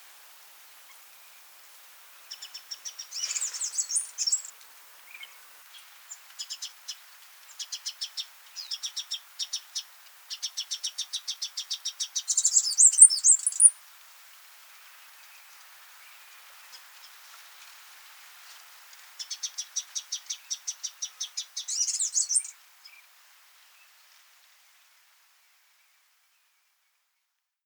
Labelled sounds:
Beautiful Sunbird (Cinnyris pulchellus)
- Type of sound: song